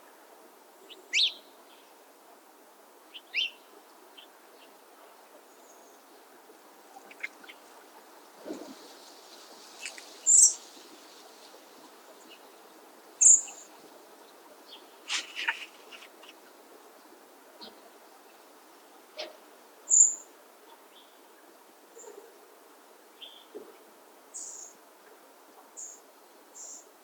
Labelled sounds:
Common Blackbird (Turdus merula)
- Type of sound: call